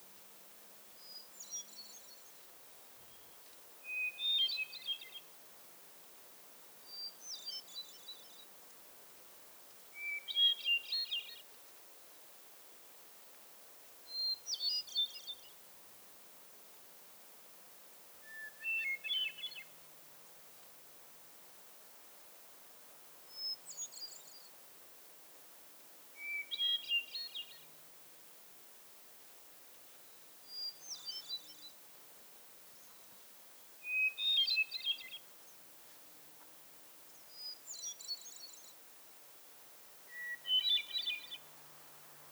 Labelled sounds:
Hermit Thrush (Catharus guttatus)
- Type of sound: song
- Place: Grayling Township (near Grayling), Crawford County, Michigan, United States
- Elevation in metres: 380
- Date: 2023-05-18 19:00